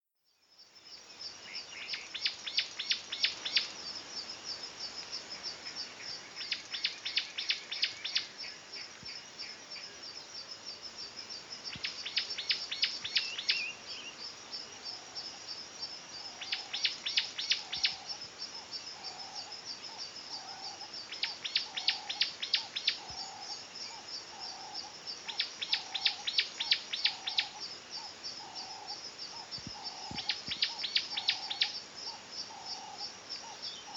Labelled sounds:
Grey-backed Camaroptera (Camaroptera brevicaudata)
- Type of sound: call
- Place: Tramore Estate, Banket, Mashonaland West Province, Zimbabwe
- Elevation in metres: 1300
- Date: 1993-01-06 06:30
- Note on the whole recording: A single bird calling from a thicket in Miombo woodland. Original recording analogue; converted to digital. Recording modified slightly, using high pass and low pass filtering, as well as slight amplification